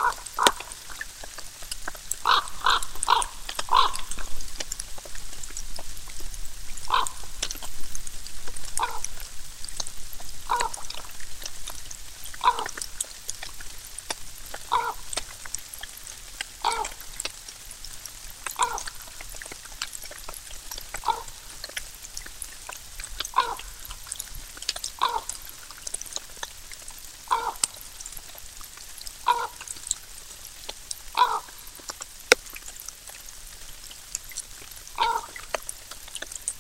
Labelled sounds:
Northern Raven (Corvus corax)
- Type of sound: call